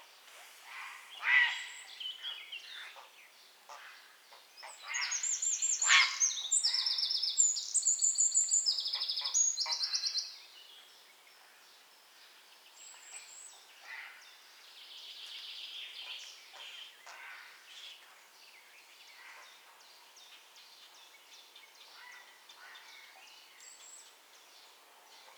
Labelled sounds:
Grey Heron (Ardea cinerea)